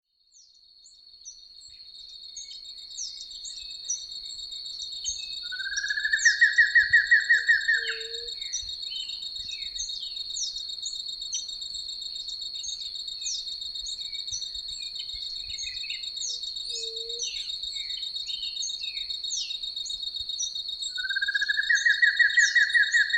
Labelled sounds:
Giant Antshrike (Batara cinerea)
- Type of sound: song
- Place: Campo Belo do Sul - Santa Catarina State, Brazil
- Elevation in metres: 1017
- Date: 2011-12-15 09:14